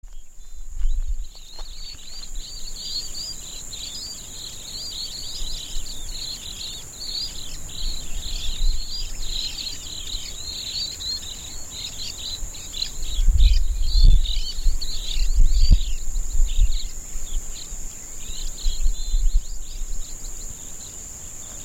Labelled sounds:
Least Sandpiper (Calidris minutilla)
- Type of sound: alarm call, flight call
- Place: Pantano de Potrerillos, Cortés, Honduras
- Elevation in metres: 40
- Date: 2016-07-31 09:00
- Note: A group of approximately 20 individuals